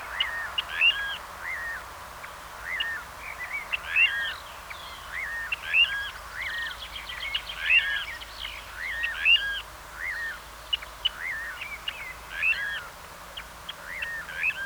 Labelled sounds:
Little Ringed Plover (Charadrius dubius)
- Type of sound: call